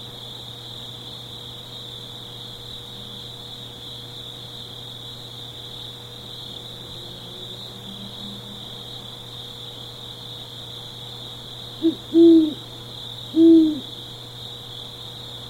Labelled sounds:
Great Horned Owl (Bubo virginianus)
- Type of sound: call